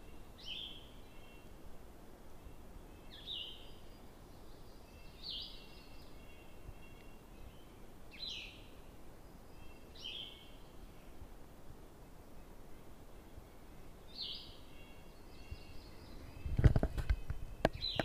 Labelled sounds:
Cassin's Vireo (Vireo cassinii)
- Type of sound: song